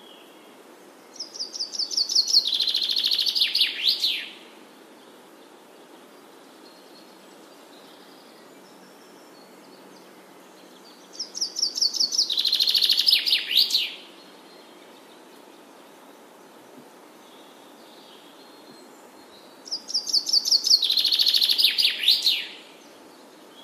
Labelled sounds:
Common Chaffinch (Fringilla coelebs)
- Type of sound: song